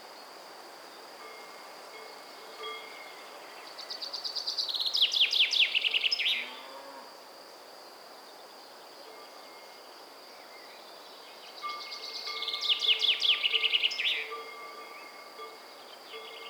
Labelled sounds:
Common Chaffinch (Fringilla coelebs)
- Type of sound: song